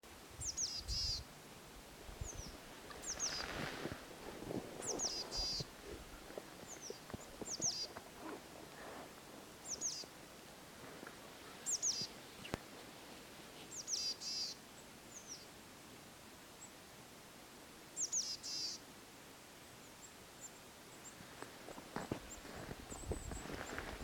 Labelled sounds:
Boreal Chickadee (Poecile hudsonicus)
- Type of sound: call
- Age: adult
- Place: Bigelow Rd, Bloomingdale, Franklin County, New York, United States
- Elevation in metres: 480
- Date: 2020-03-01 12:00
- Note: Boreal habitat, mostly spruce, bog nearby. Covered in several feet of snow, temperature around 10 F, no wind. Several individuals called in using playback via a large birding group, as well as black-capped chickadees, golden-crowned kinglets, and Canada jays. Perched in trees, very active